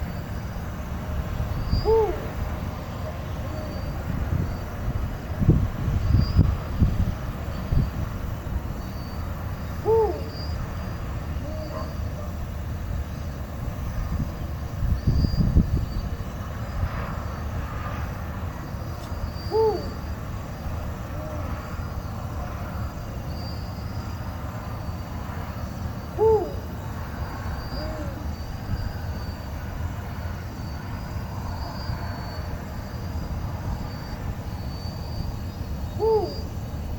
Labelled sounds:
Greyish Eagle-Owl (Bubo cinerascens)
- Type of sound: song
- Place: Quartier Golf, Yaoundé, Cameroon
- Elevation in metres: 750
- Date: 2016-05-11 22:00